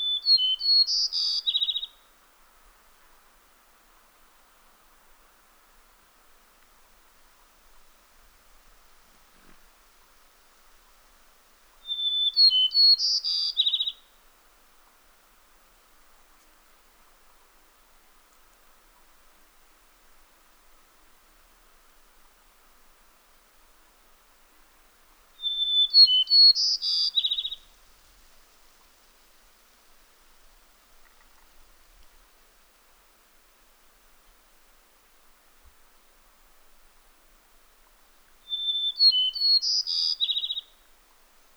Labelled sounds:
White-crowned Sparrow (Zonotrichia leucophrys)
- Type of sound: song